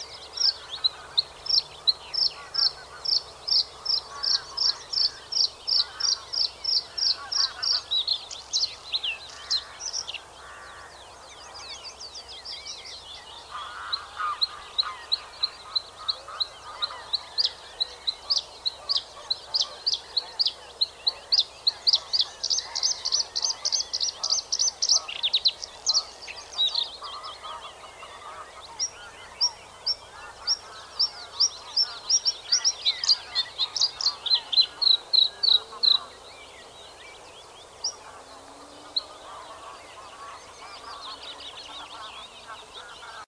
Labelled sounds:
Bluethroat (Luscinia svecica)
- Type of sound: song